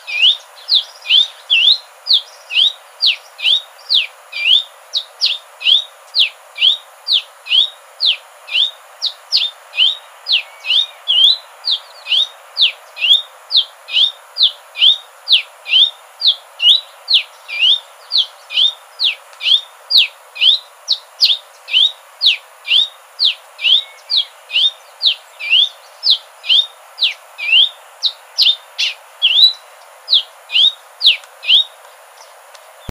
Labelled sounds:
Red-capped Cardinal (Paroaria gularis)
- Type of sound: song